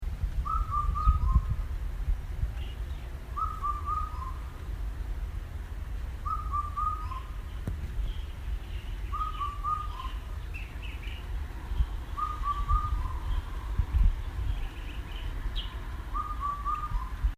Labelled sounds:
Indian Cuckoo (Cuculus micropterus)
- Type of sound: song
- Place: Gaoyang Road, Kinmen, Taiwan
- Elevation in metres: 20
- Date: 2016-05-15 16:00